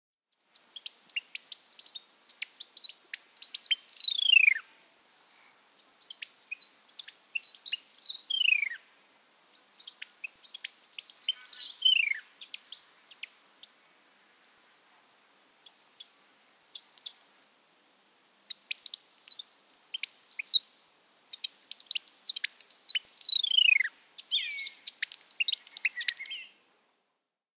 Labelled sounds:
Yellow-rumped Thornbill (Acanthiza chrysorrhoa)
- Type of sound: call, song
- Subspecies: leighi
- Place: Bowra Station, near Cunnamulla, Queensland, Australia
- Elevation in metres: 200
- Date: 2018-08-20 16:30